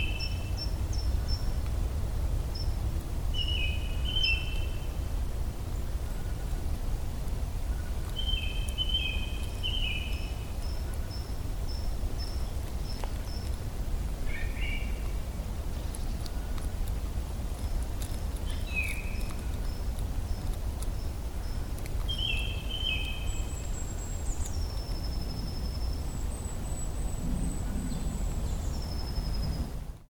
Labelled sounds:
Song Thrush (Turdus philomelos)
- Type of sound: song